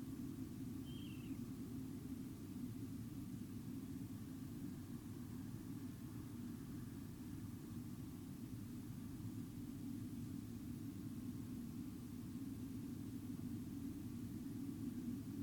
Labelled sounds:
Water Rail (Rallus aquaticus)
- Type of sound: nocturnal flight call